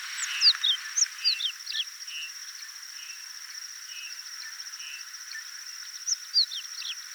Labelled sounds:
Short-winged Cisticola (Cisticola brachypterus)
- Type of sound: song
- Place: Nairobi National Park (near Nairobi), Nairobi, Kenya
- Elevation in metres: 1600
- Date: 2022-04-23 13:30